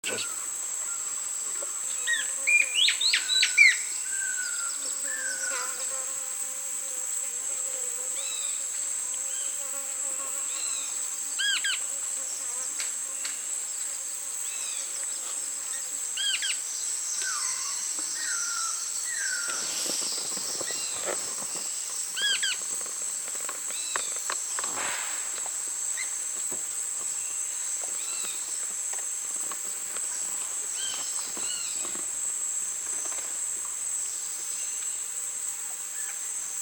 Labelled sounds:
Amazonian Streaked Antwren (Myrmotherula multostriata)
- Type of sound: call, song
- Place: Pousada Thaimaçu. Rio São Benedito, Brazil
- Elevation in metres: 170
- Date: 2003-04-10 16:26
- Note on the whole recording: in vegetation overhanging the river - different birds from those in XC88541